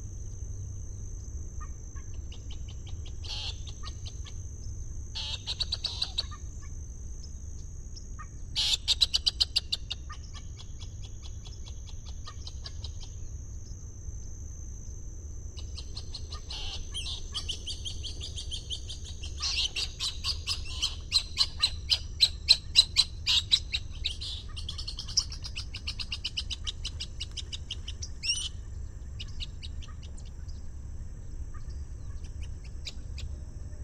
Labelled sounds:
Northern Jacana (Jacana spinosa)
- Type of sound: call